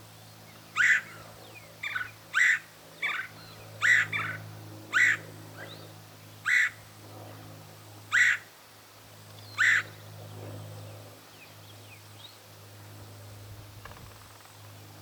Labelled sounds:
Red-headed Woodpecker (Melanerpes erythrocephalus)
- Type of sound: call